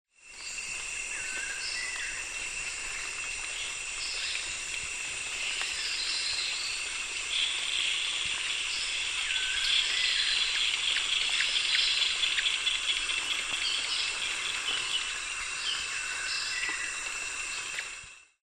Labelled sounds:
Western Bearded Greenbul (Criniger barbatus)
- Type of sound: song
- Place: Ankasa NR, Ghana
- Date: 2022-03-25 06:30